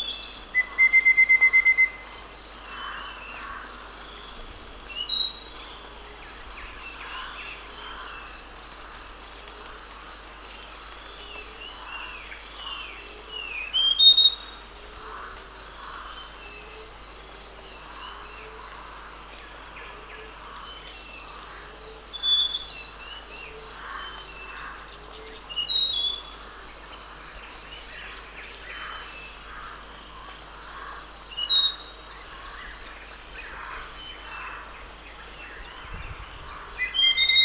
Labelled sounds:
Yellow-bellied Warbler (Abroscopus superciliaris)
- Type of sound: call